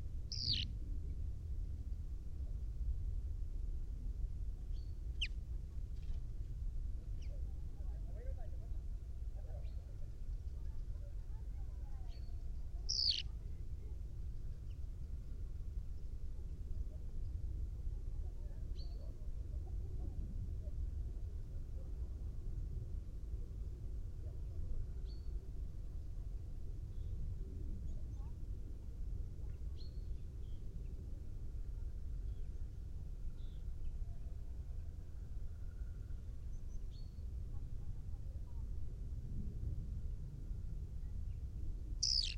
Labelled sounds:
Corn Bunting (Emberiza calandra)
- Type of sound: call